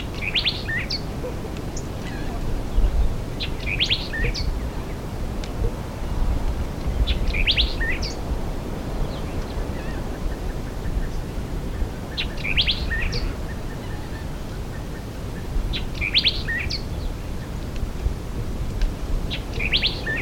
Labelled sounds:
White-eyed Vireo (Vireo griseus)
- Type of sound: song